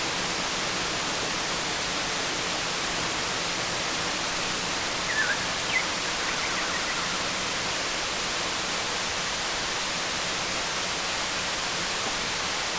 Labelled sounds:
Siberian Jay (Perisoreus infaustus)
- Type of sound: song
- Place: Lövåsen, Dalarna, Sweden
- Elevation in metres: 850
- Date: 2016-03-13 06:00
- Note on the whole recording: Jay-sized bird briefly seen at a distance. Siberian Jay? SNR ≤12dB. During at least parts of the recordings from Lövåsen, the bird was seen singing from a spruce tree top